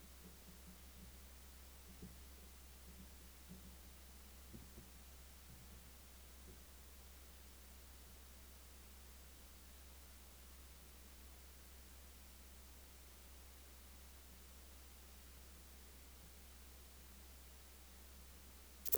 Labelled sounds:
Graceful Bush-cricket (Pachytrachis gracilis)
- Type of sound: calling song